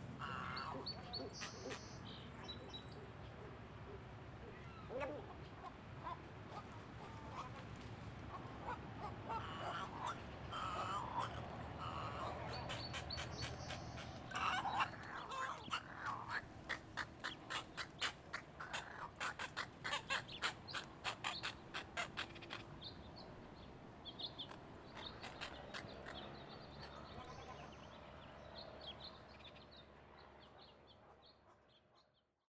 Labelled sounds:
Snowy Egret (Egretta thula)